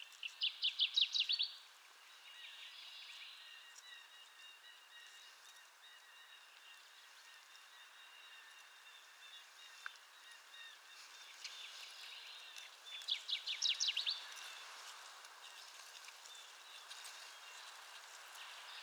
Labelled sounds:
Kirtland's Warbler (Setophaga kirtlandii)
- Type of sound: song